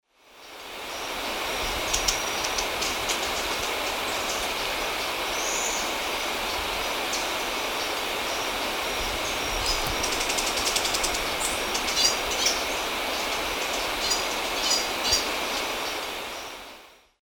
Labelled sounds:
Green Hermit (Phaethornis guy)
- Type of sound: flight call
- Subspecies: apicalis
- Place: Zamora-Chinchipe: Río Bombuscaro, Ecuador
- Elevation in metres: 1000
- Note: Moore et al. 2013: Bird Sounds of Ecuador DVD Chattering calls